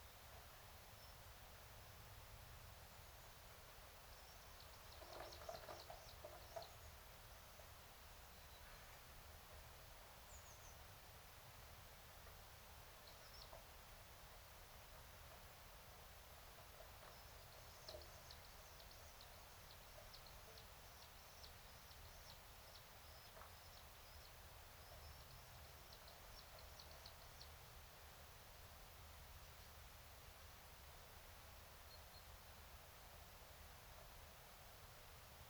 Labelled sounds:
White-rumped Swift (Apus caffer)
- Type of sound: begging call
- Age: juvenile
- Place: Córdoba (near Santa María de Trassierra), Córdoba, Andalucía, Spain
- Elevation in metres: 360
- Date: 2021-08-06
- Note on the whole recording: Ubicación exacta no revelada por seguridad de las aves. esta pareja de vencejo cafre está criando en un nido usurpado de golondrina dáurica que se ubica en un túnel de drenaje de carretera. El hábitat consiste en una zona de sierra escarpada y rocosa parcialmente cubierta de pinos, encinas y matorral mediterráneo. Pollos ya próximos a su independencia realizando ejercicios de musculación dentro de su nido